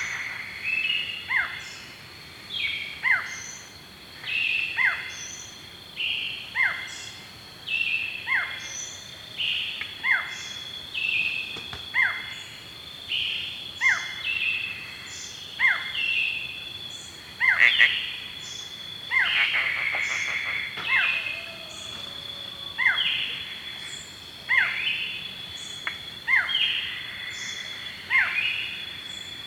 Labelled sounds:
Barred Forest Falcon (Micrastur ruficollis)
- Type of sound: song